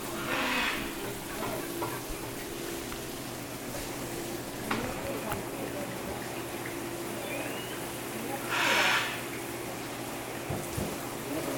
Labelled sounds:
Scarlet Macaw (Ara macao)
- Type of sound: call
- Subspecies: macao
- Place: Cerro Lodge, Tarcoles, Puntarenas, Costa Rica
- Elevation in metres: 20
- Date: 2020-03-03 16:30